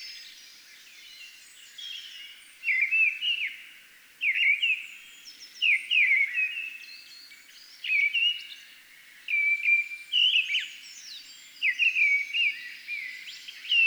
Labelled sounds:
Mistle Thrush (Turdus viscivorus)
- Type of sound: song